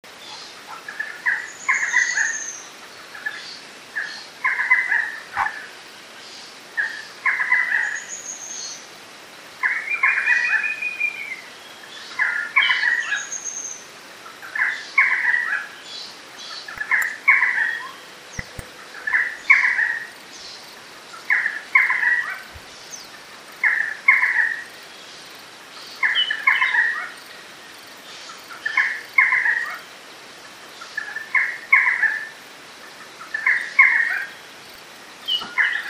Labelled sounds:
Barred Forest Falcon (Micrastur ruficollis)
- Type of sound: song
- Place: Trilha dos Tucanos, Tapirai, São Paulo, Brazil
- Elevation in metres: 750
- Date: 2018-09-09 6:18